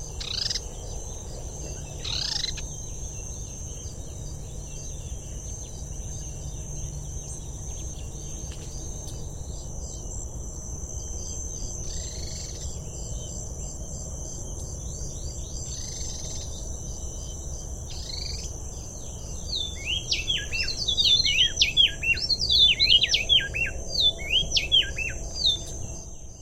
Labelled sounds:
Spot-breasted Wren (Pheugopedius maculipectus)
- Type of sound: song